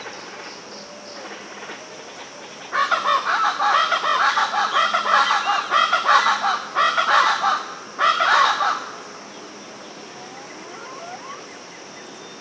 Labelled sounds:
Speckled Chachalaca (Ortalis guttata)
- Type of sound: song
- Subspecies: remota
- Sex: female, male
- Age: adult
- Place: São José do Rio Preto, São Paulo, Brazil
- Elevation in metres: 550
- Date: 2023-12-30 06:00